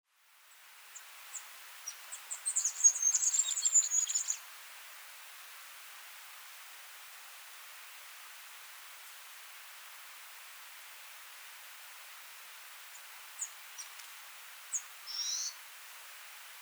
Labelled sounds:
Masked Flowerpiercer (Diglossa cyanea)
- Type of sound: call, song
- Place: Parque Natural Los Nevados, Colombia
- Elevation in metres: 3400
- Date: 2017-02-09 16:47